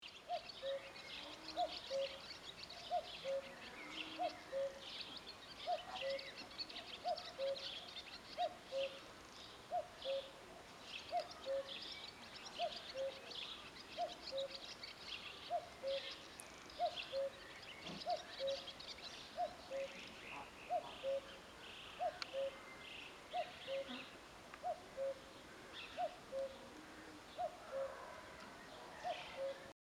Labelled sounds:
Common Cuckoo (Cuculus canorus)
- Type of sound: song
- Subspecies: canorus
- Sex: male
- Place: Toky, Pidvolochys'kyi district, Ternopil's'ka oblast, Ukraine
- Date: 2017-07-01 20:07
- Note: The male sang not far from my house, in the garden of neighbors